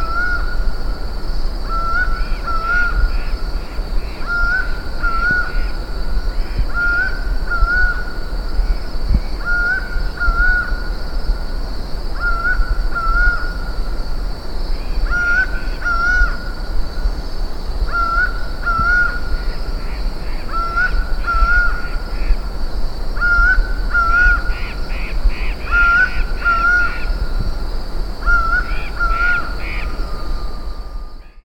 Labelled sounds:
Laughing Falcon (Herpetotheres cachinnans)
- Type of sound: song?